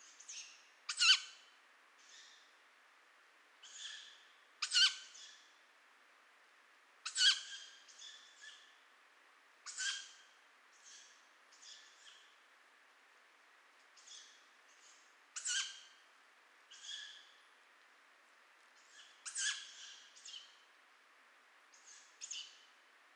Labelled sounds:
Tawny Owl (Strix aluco)
- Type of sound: begging call